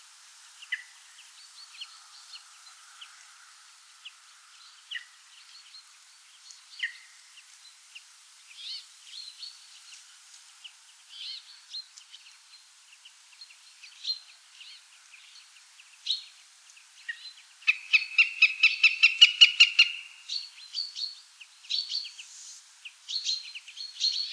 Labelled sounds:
Northern Goshawk (Accipiter gentilis)